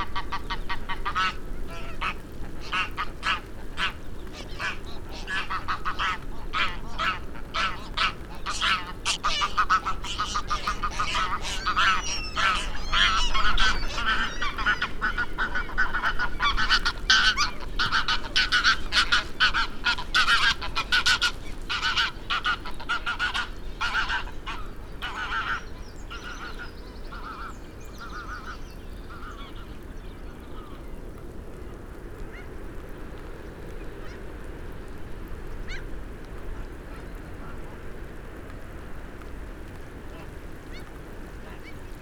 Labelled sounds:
Greylag Goose (Anser anser)